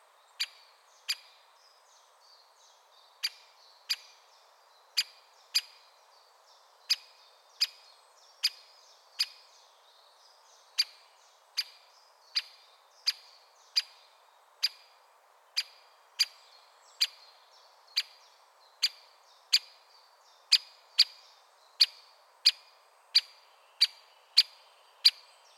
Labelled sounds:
Great Spotted Woodpecker (Dendrocopos major)
- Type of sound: call